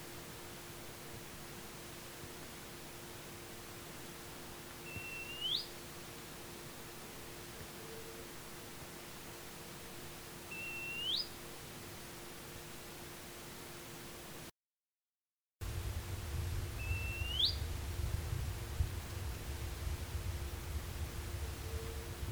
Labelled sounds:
Loja Tyrannulet (Zimmerius flavidifrons)
- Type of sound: call